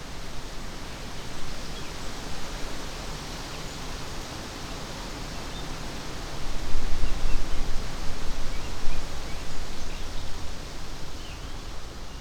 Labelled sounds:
Eurasian Blackcap (Sylvia atricapilla)